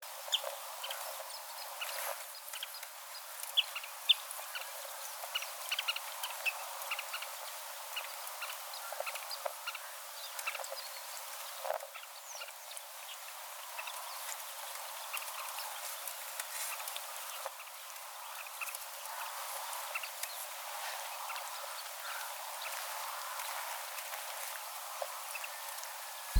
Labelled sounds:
Black-winged Pratincole (Glareola nordmanni)
- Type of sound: flight call
- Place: Kazaly District, Kyzylorda Province, Kazakhstan
- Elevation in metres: 90
- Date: 2014-05-16 06:00